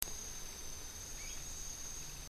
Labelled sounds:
Saffron-headed Parrot (Pyrilia pyrilia)
- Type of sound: flight call
- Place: Cerro de la Paz, nr. Serrania de los Yariguies, mun. Zapatoca Santande, Colombia
- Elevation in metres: 1300